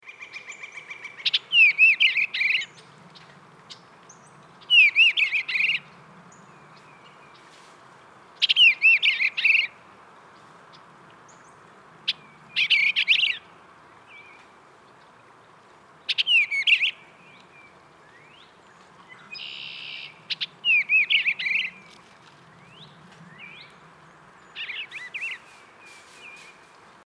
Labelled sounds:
Eastern Bluebird (Sialia sialis)
- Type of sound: song
- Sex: male
- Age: adult
- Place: HBHS Hollis, Hillsborough County, New Hampshire, United States
- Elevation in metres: 130
- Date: 2020-04-08 09:00